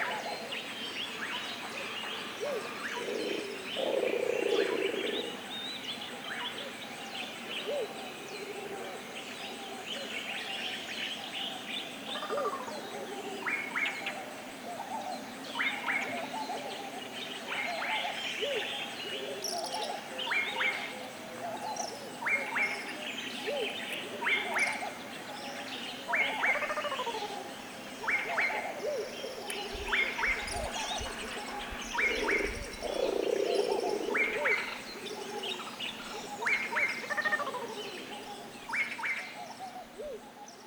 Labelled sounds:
White-backed Night Heron (Gorsachius leuconotus)
- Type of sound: song